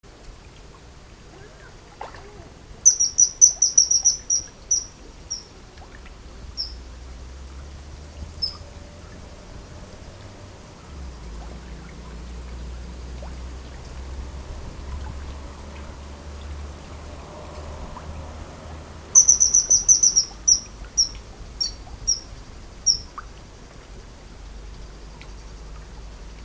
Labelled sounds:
Common Kingfisher (Alcedo atthis)
- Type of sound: call
- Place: Alushta, Russian Federation
- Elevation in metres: 160
- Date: 2016-08-06 10:00